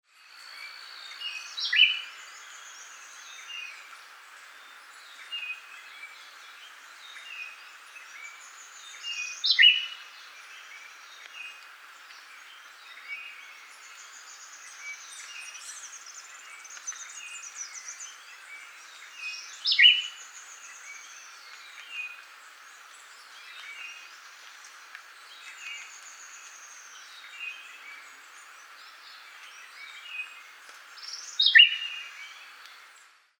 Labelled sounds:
Grey-breasted Wood Wren (Henicorhina leucophrys)
- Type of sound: call
- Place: Reserva Las Tangaras, Mindo, Pichincha, Ecuador
- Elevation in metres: 1400
- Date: 2013-12-09 06:01
- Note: Habitat: riparian, secondary forest